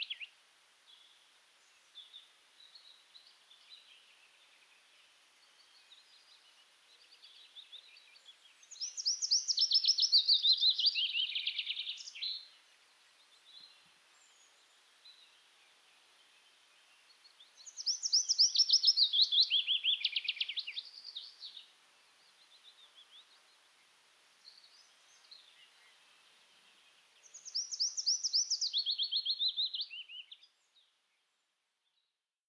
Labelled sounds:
Willow Warbler (Phylloscopus trochilus)